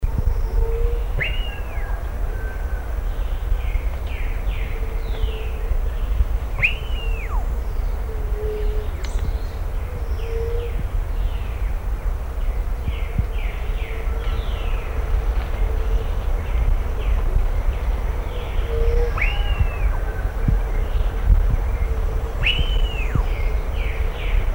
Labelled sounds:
Blue-billed Curassow (Crax alberti)
- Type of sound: alarm call
- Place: Reserva Los Besotes_Vereda Los Besotes (Cerro Los Besotes), municipio Valledupar, Cesar, Colombia
- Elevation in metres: 370
- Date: 2001-05-27 07:00